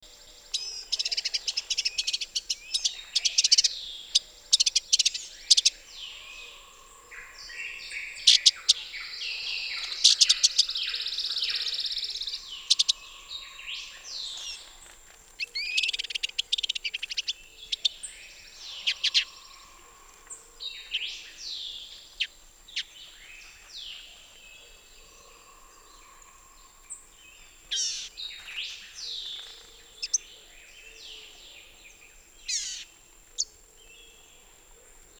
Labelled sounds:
Blue-grey Gnatcatcher (Polioptila caerulea)
- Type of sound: call
- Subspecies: caesiogaster
- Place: Maiden Hair Coppice, North Andros, Bahamas
- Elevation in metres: 20
- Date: 2016-05-22 06:40
- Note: calls from a female bird moving low in dense palmetto undertory to tall pine forest. The bird appeared to be alarmed at my presence, though I saw no nest or young